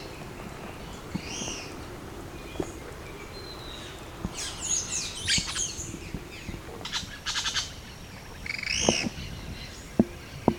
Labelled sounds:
Pale-eyed Pygmy Tyrant (Atalotriccus pilaris)
- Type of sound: song
- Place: near La Minca below RNA El Dorado, Sierra de Santa Marta, Magdalena, Colombia
- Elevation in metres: 800
- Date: 2016-04-03 07:00